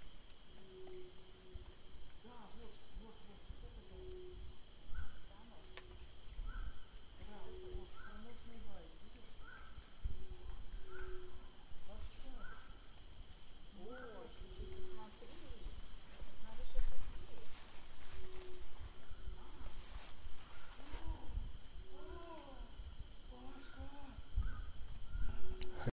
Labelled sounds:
Highland Tinamou (Nothocercus bonapartei)
- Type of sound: call